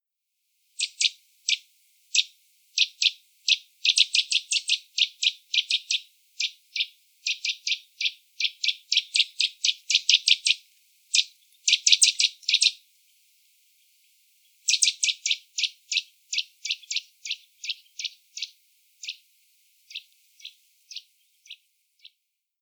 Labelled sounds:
Eurasian Nuthatch (Sitta europaea)
- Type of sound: call
- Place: Lurcy-Lévis, Allier, Auvergne-Rhône-Alpes, France
- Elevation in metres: 260
- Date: 2017-08-04 13:35